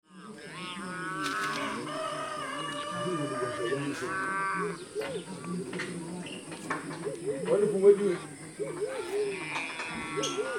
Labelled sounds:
Great White Pelican (Pelecanus onocrotalus)
- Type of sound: begging call
- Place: Monduli, Arusha, Tanzania
- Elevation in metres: 1400
- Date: 1998-03-23 12:30
- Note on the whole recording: Jeunes au nid